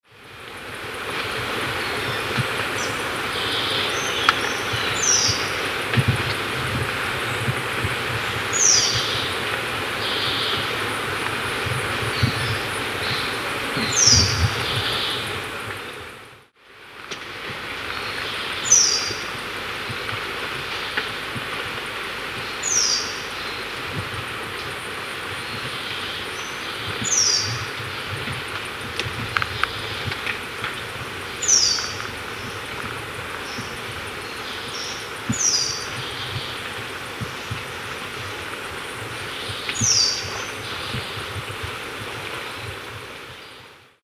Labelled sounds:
Rufous-winged Tanager (Tangara lavinia)
- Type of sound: call
- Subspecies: lavinia
- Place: Esmeraldas: Mache-Chindul Hills: Estación Biológica Jatun Sacha Bilsa, Ecuador
- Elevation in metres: 600
- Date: 1997-02-10 13:20